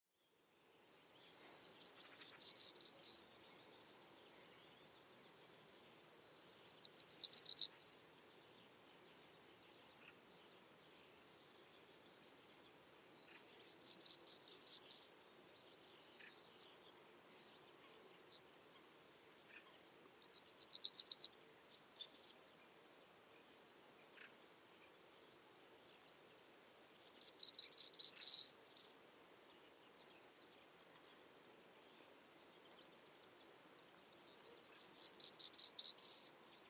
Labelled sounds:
Yellowhammer (Emberiza citrinella)
- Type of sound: song
- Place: Dvietes paliene, Ilūkstes novads, Latvia
- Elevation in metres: 90
- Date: 2012-03-22 09:00